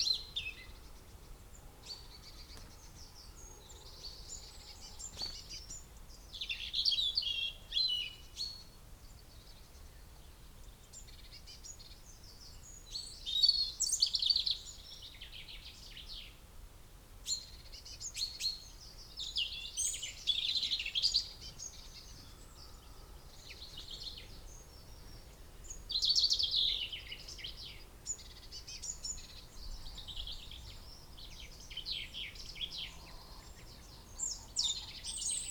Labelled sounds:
European Robin (Erithacus rubecula)
- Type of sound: song